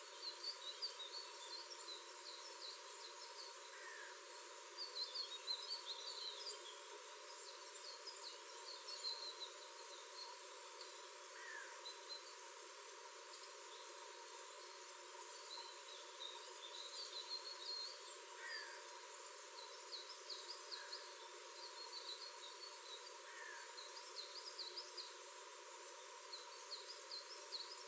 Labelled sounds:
Eurasian Blackcap (Sylvia atricapilla)
- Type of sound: song